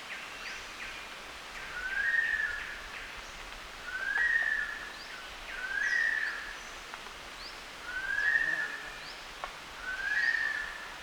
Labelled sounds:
Crested Serpent Eagle (Spilornis cheela)
- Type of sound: call